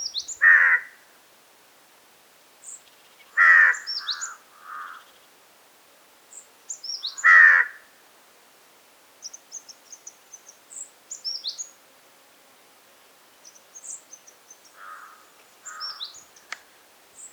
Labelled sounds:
Indian Jungle Crow (Corvus culminatus)
- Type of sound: call
- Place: Horton Plains, Sri Lanka
- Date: 2022-03-08 09:20